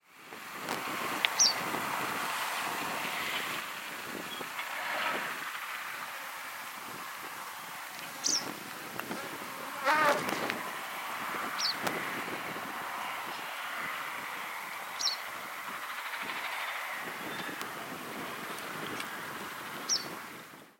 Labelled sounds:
Western Yellow Wagtail (Motacilla flava)
- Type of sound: call
- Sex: female
- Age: adult
- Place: Chatanga, Taymyrsky Dolgano-Nenetsky District, Krasnoyarsk Krai, Russian Federation
- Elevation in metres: 50
- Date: 2015-07-11 14:00